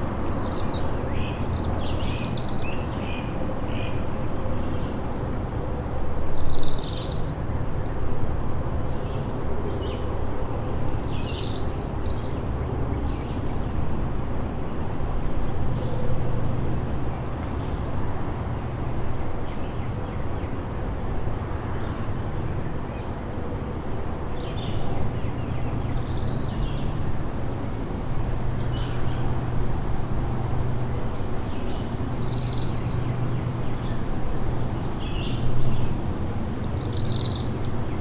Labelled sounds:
Northern Parula (Setophaga americana)
- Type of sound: song